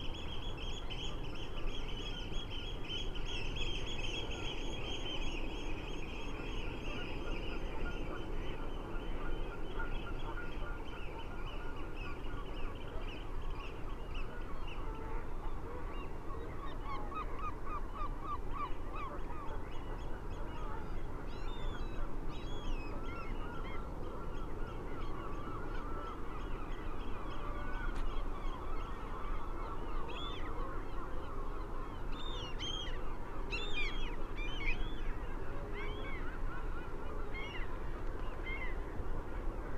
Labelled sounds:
Common Gull (Larus canus)